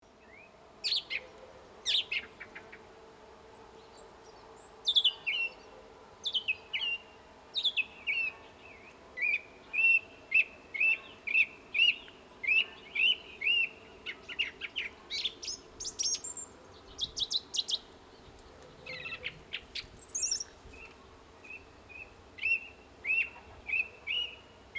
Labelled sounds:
Song Thrush (Turdus philomelos)
- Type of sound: song
- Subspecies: philomelos
- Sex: male
- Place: Toky, Pidvolochys'kyi district, Ternopil's'ka oblast, Ukraine
- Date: 2017-03-25 18:52
- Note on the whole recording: And again this beautiful song